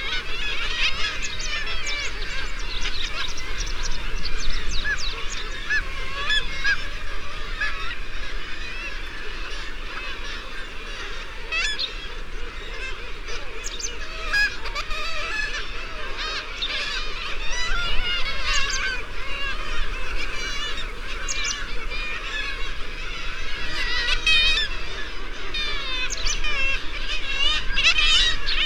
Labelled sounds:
Black-legged Kittiwake (Rissa tridactyla)